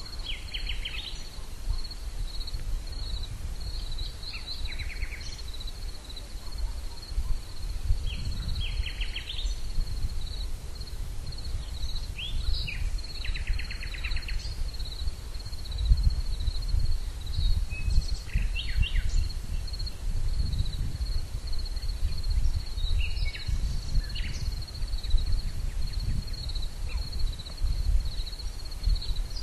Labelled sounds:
Common Nightingale (Luscinia megarhynchos)
- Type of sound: song